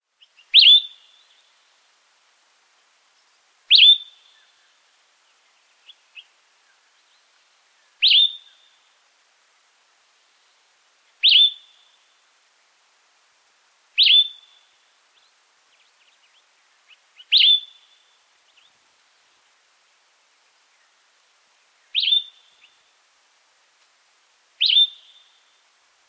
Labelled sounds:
Sombre Greenbul (Andropadus importunus)
- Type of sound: subsong
- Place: Assegaai Trails, Grahamstown, Western District, Eastern Cape, South Africa
- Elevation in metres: 260
- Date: 2021-06-09 08:44
- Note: Calling from valley riverine bush